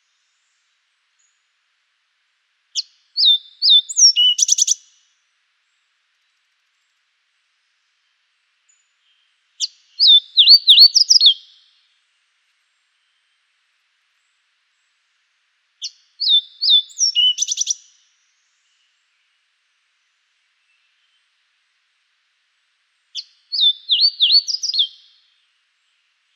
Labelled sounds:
Sooty Fox Sparrow (Passerella unalaschcensis)